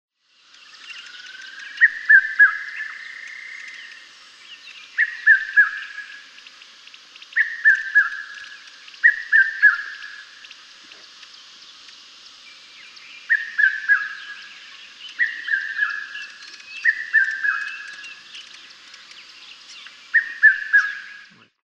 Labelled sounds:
Red-chested Cuckoo (Cuculus solitarius)
- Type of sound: song
- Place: Road south of Mbala, Northern Province, Zambia
- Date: 2016-09-16 06:30